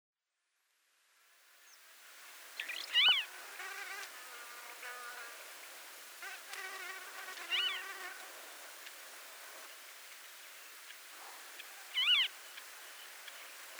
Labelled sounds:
Western Marsh Harrier (Circus aeruginosus)
- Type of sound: call
- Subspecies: aeruginosus
- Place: Korgalzhyn region, Akmola, Kazakhstan
- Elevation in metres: 316
- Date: 2013-05-17 13:00